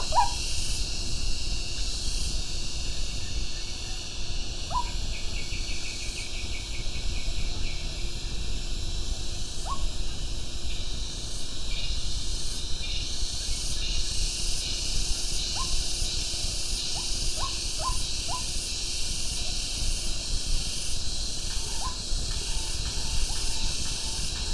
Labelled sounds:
White-breasted Waterhen (Amaurornis phoenicurus)
- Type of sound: song